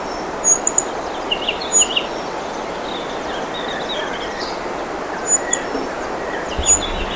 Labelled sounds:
White-throated Redstart (Phoenicurus schisticeps)
- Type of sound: call
- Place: Gaodianzi, Rilong, Sichuan, China
- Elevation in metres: 3500
- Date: 2015-06-07 09:00